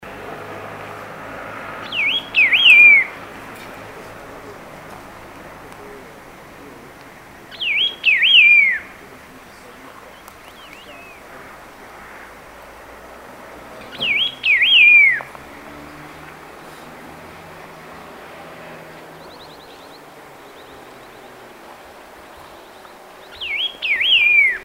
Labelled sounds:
Black-faced Laughingthrush (Trochalopteron affine)
- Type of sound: song
- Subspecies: bethelae
- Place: Bhutan Dochu La, Bhutan
- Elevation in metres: 3200
- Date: 2012-11-06 10:00